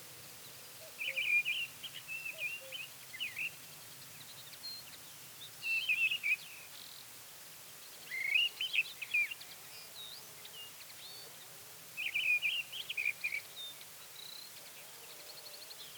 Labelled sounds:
Mistle Thrush (Turdus viscivorus)